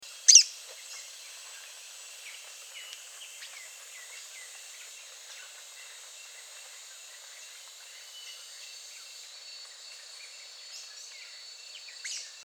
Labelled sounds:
Rufous-rumped Foliage-gleaner (Philydor erythrocercum)
- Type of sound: call
- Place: Cristalino Jungle Lodge, MT, Brazil
- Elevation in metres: 250
- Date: 2009-08-20 10:00